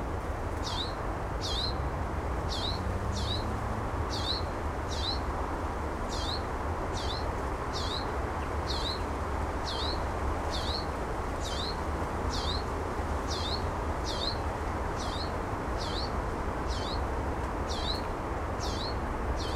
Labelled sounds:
Common Rosefinch (Carpodacus erythrinus)
- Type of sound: begging call